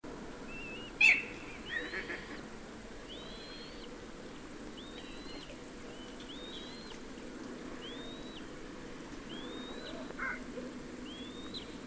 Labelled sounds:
Little Bittern (Ixobrychus minutus)
- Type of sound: call
- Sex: female, male
- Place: Gmina Puchaczów (near Nadrybie-Wieś), Łęczna County, Lublin Voivodeship, Poland
- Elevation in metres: 170
- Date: 2014-07-13 21:40
- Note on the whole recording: Calls from recording XC186806